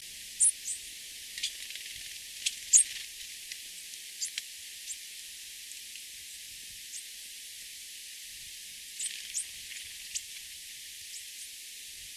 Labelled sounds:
Scarlet-bellied Mountain Tanager (Anisognathus igniventris)
- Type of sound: call
- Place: Bosque Unchog, Huánuco, Peru
- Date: 2008-07-29 11:00
- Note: ID certainty 100%. (Archiv. tape 533 side A track 127 seq. A)